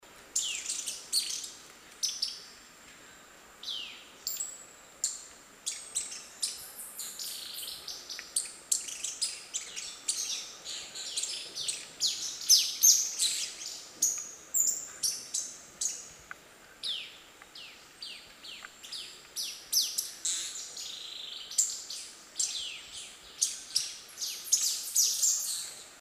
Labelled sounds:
Golden-headed Manakin (Ceratopipra erythrocephala)
- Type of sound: song
- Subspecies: erythrocephala
- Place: Centre spatial guyanais, Cayenne, French Guiana
- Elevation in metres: 60
- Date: 2015-01-04 10:04
- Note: Lek - at least 3 birds